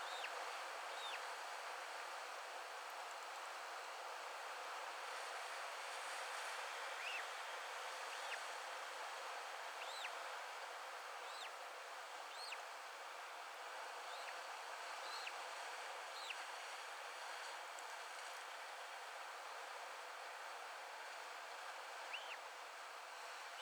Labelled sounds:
Elliot's Storm Petrel (Oceanites gracilis)